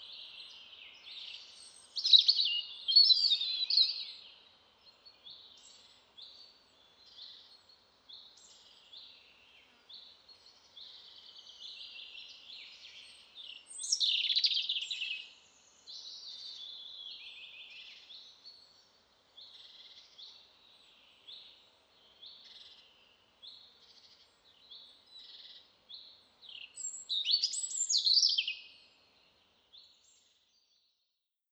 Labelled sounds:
European Robin (Erithacus rubecula)
- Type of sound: song